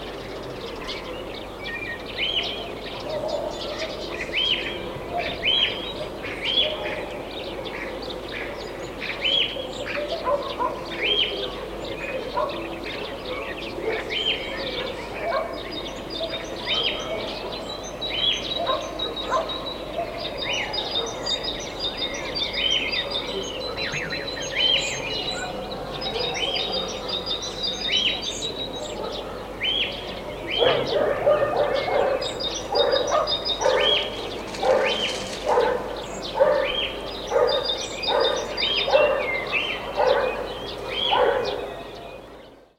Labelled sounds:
Cockatiel (Nymphicus hollandicus)
- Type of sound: call